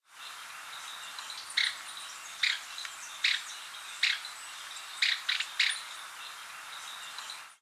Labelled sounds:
Lulu's Tody-Flycatcher (Poecilotriccus luluae)
- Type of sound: song
- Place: Abra Patricia road, San Martín, Peru
- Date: 2008-01-05 08:10
- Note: ID certainty 100%. (Archiv. tape 526 side A track 113 seq. B)